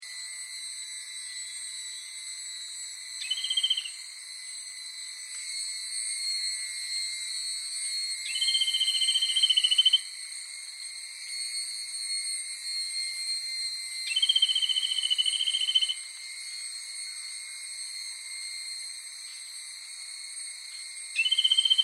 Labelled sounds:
Trilling Gnatwren (Ramphocaenus melanurus)
- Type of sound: song
- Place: Palenque, Chiapas, Mexico
- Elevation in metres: 60
- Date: 2008-08-12 09:00
- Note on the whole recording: With many ciccadas